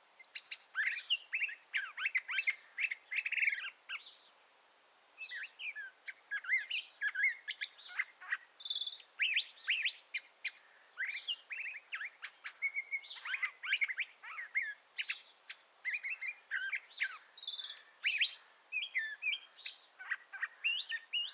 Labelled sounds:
Curve-billed Thrasher (Toxostoma curvirostre)
- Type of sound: song